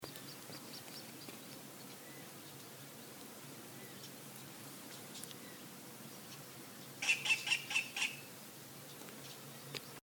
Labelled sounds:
Least Bittern (Ixobrychus exilis)
- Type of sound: call
- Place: Mittry Lake, Yuma County, Arizona, United States
- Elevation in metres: 50
- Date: 2013-08-13 07:00